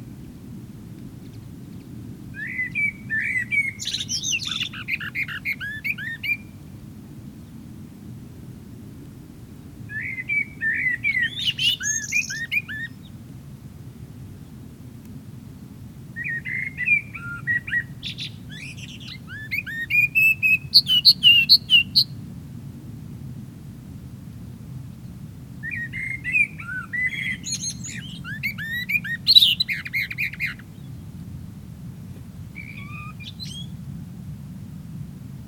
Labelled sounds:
Common Blackbird (Turdus merula)
- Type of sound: song